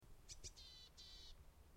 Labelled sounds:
Willow Tit (Poecile montanus)
- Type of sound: call
- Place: near Eindhoven, NB, Netherlands
- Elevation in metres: 0
- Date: 2009-02-14 14:00